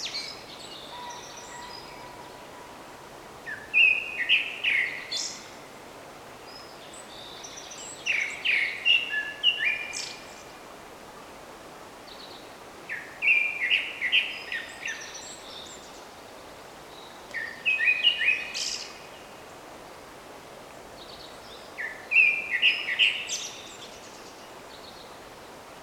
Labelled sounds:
Grey-backed Thrush (Turdus hortulorum)
- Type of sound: song